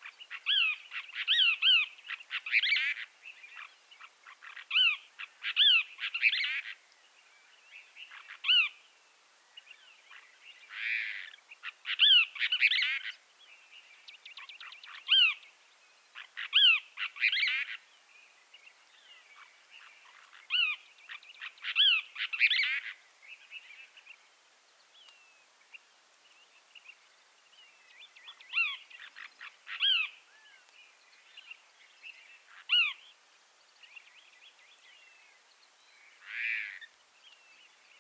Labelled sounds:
Cassin's Kingbird (Tyrannus vociferans)